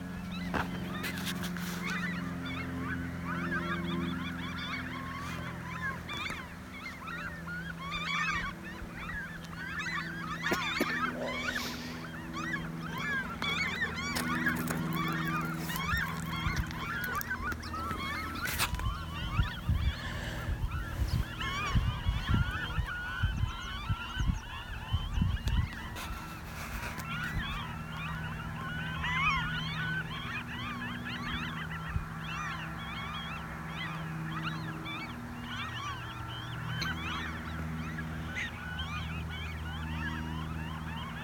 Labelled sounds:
Franklin's Gull (Leucophaeus pipixcan)
- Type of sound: call, flight call
- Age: adult
- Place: Lagerman Reservoir, Boulder Cty, Colorado, United States
- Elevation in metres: 1600
- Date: 2020-04-24 9:05
- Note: natural vocalization of about 45 gulls with many of them circling around